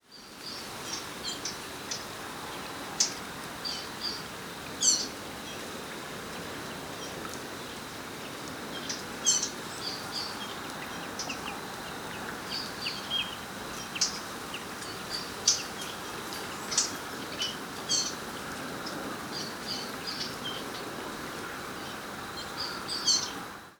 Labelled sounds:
Eurasian Blackcap (Sylvia atricapilla)
- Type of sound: call
- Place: Ribeira da Assêca - Ponte São Domingos, Tavira, Faro, Portugal
- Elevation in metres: 10
- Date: 2022-02-04 17:37